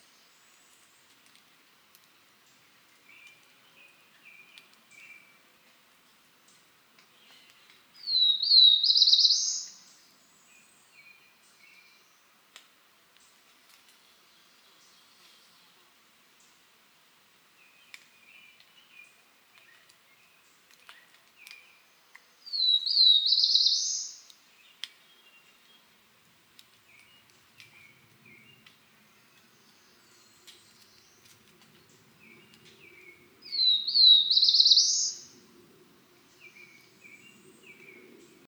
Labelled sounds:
Black-throated Blue Warbler (Setophaga caerulescens)
- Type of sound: song